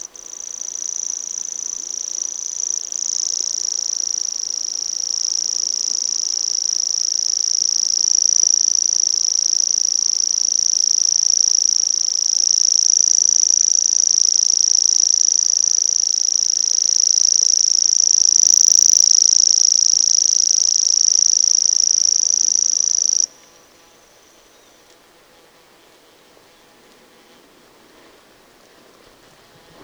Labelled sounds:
Common Grasshopper Warbler (Locustella naevia)
- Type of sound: song
- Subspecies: naevia
- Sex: male
- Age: adult
- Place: An Lurg, Cataibh, Na Gàidhealtachd, United Kingdom
- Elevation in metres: 90
- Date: 2023-05-30 08:25
- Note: Singing Grasshopper Warbler in rank grassland